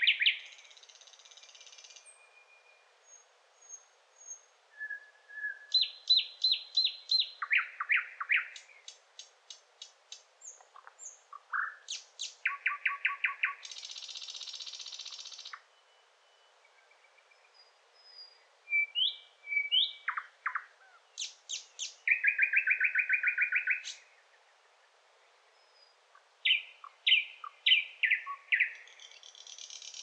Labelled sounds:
Thrush Nightingale (Luscinia luscinia)
- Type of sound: song